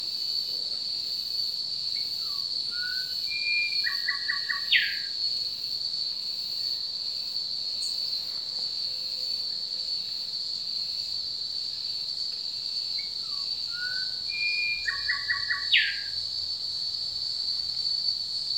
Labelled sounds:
Antioquia Wren (Thryophilus sernai)
- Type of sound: song
- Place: Bolombolo, Km 3 towards Concordia, Colombia
- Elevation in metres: 750
- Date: 2018-02-27 11:40